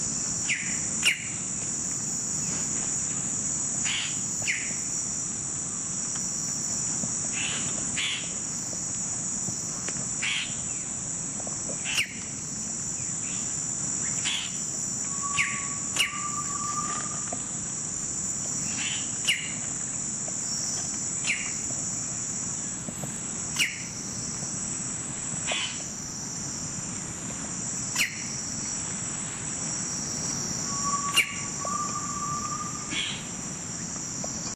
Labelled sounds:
White-lined Antbird (Myrmoborus lophotes)
- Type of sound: call
- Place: tambopata jungle lodge, Peru
- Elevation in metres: 200